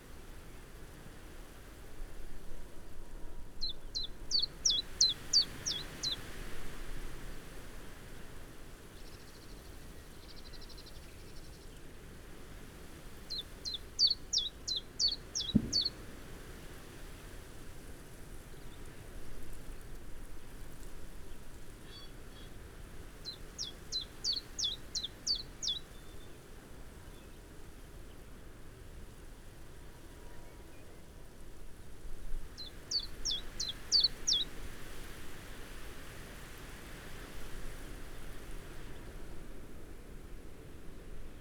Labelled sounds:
Common Chiffchaff (Phylloscopus collybita)
- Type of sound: song